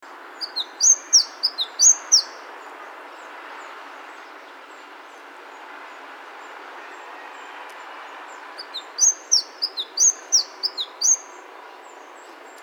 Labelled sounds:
Flame-breasted Sunbird (Cinnyris solaris)
- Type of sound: song
- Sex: male
- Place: Flores, near Labuanbajo, Indonesia
- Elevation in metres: 10
- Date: 2012-08-16 06:30
- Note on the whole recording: In a wooded hotel garden